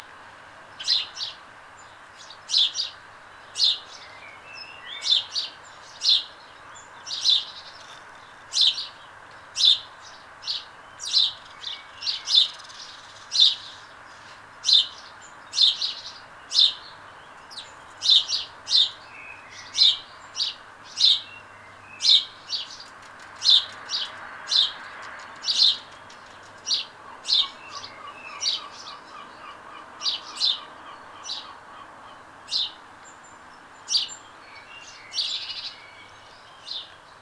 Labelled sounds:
House Sparrow (Passer domesticus)
- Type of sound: call, song
- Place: Izadia (near Anglet), Pyrénées-Atlantiques, Nouvelle-Aquitaine, France
- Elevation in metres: 0
- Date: 2019-04-13 07:30